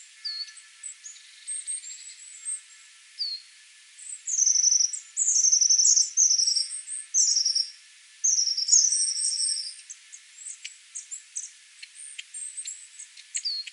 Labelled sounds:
Long-tailed Tit (Aegithalos caudatus)